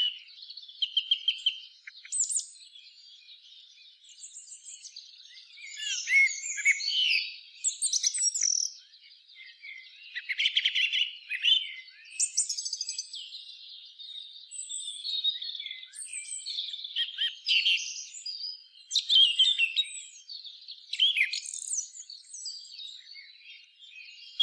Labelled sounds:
Song Thrush (Turdus philomelos)
- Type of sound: song